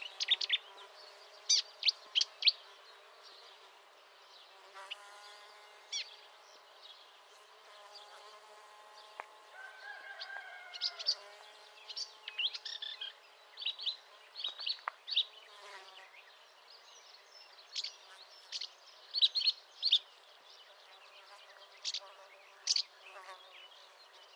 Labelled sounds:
Marsh Warbler (Acrocephalus palustris)
- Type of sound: song